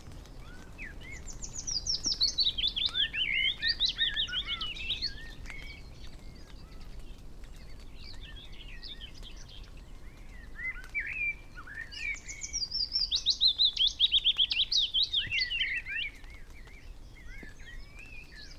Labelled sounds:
Willow Warbler (Phylloscopus trochilus)
- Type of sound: song